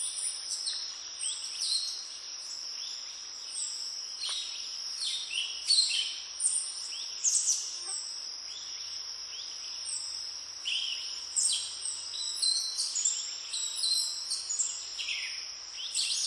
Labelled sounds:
Yellow-legged Thrush (Turdus flavipes)
- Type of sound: song